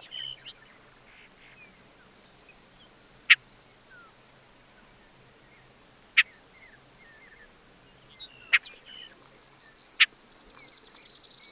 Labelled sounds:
Sage Thrasher (Oreoscoptes montanus)